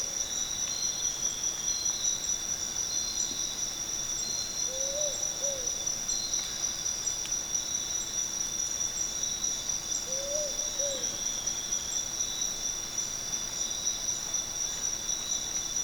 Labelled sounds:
Mindanao Hawk-Owl (Ninox spilocephala)
- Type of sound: song